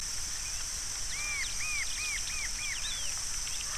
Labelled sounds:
Rufous-capped Antshrike (Thamnophilus ruficapillus)
- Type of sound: song
- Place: Serra da Canastra, Minas Gerais, Brazil
- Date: 2004-08-02 16:15
- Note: ID certainty 100%. (Archiv. tape 329 side B track 4 seq. C)